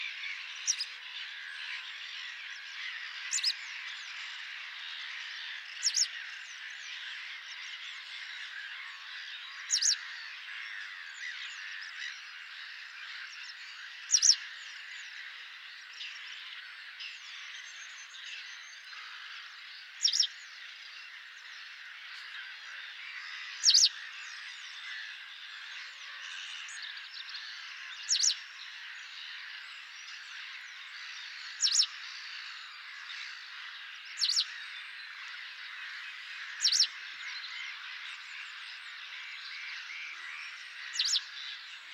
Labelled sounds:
White Wagtail (Motacilla alba)
- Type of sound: song
- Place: Arrondissement de Saint-Nazaire (near Saint-André-des-Eaux), Loire-Atlantique, Pays de la Loire, France
- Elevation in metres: 0
- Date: 2022-05-01 07:00